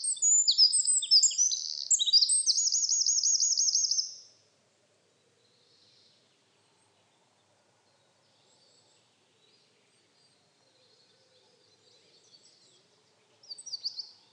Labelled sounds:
Eurasian Wren (Troglodytes troglodytes)
- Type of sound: song